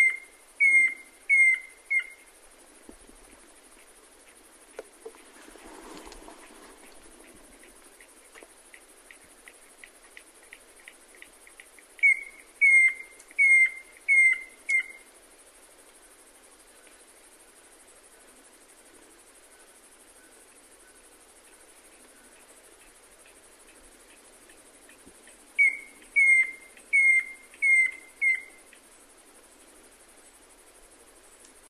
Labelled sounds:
Muisca Antpitta (Grallaria rufula)
- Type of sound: song?